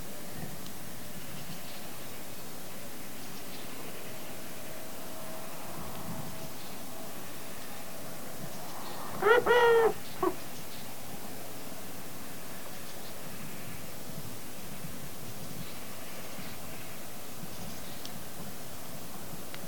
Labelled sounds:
Eurasian Collared Dove (Streptopelia decaocto)
- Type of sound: call